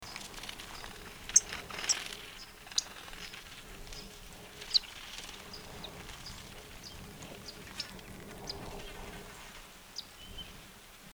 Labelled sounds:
Somali Bunting (Emberiza poliopleura)
- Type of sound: call
- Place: Awash National Park, Ethiopia
- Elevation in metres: 1000
- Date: 2014-12-25 09:50
- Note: natural vocalization; a few calls from one of a pair flying off the top of a short snap in fairly dense thornscrub